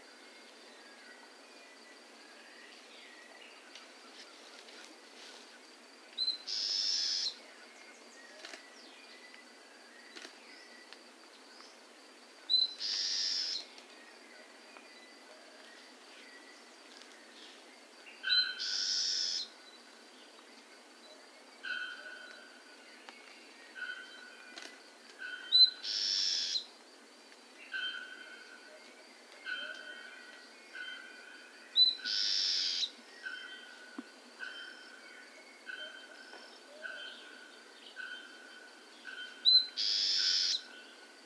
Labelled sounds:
Ochre-rumped Antbird (Drymophila ochropyga)
- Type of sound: song